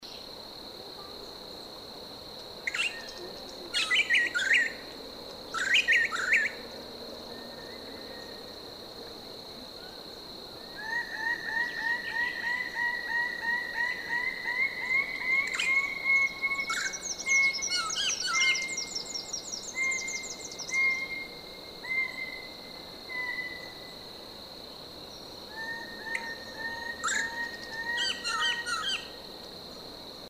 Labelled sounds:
Ornate Melidectes (Melidectes torquatus)
- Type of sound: song?
- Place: Kama Village nr Mt Hagen Enga province, Papua New Guinea
- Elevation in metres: 1500
- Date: 2009-07-08 07:30